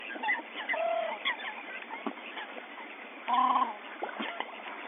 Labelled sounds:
Great Crested Grebe (Podiceps cristatus)
- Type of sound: call
- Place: La Puebla del Río, Sevilla, Andalucía, Spain
- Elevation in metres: 0
- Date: 2016-01-28 22:30
- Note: This was recorded at night in a big but shallow lake with plenty of shore vegetation. There are many species in the lake. The high pitch calls are from the european hoot (Fulica atra). The deeper calls are from the great crested grebe (Podiceps cristatus)